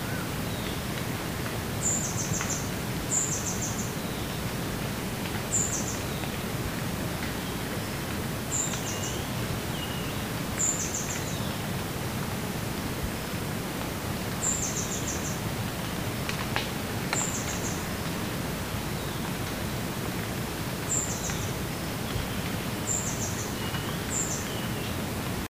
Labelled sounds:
White-chinned Sapphire (Chlorestes cyanus)
- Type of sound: song